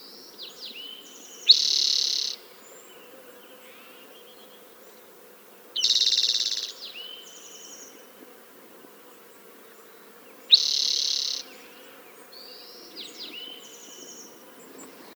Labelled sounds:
Spotted Towhee (Pipilo maculatus)
- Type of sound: song